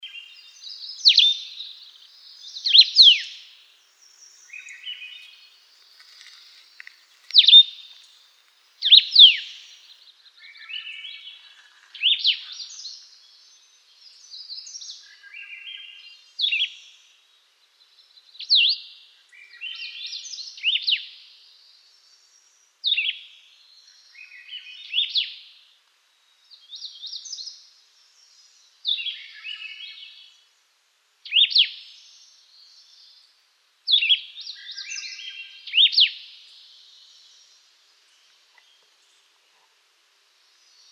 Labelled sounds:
Blue-headed Vireo (Vireo solitarius)
- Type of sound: call, song
- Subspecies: solitarius
- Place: Moberly Lake Provincial Park, near Chetwynd, British Columbia, Canada
- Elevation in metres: 700
- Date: 2014-06-20 08:54
- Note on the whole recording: 4th recording today (1st not uploaded); delayed RPB to Plumbeous Vireo scold after it was not very responsive to Blue-headed song; looks like pure Blue-headed, with good head pattern, although yellow on sides faint, but no reason to think Cassin's blood involved on this side of Rockies; call at 0:44